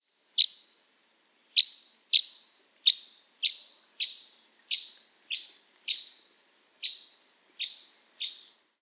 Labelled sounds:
Red Crossbill (Loxia curvirostra)
- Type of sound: flight call
- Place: Bäcksjön, Umeå, Västerbottens län, Sweden
- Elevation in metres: 70
- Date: 2021-09-05 08:00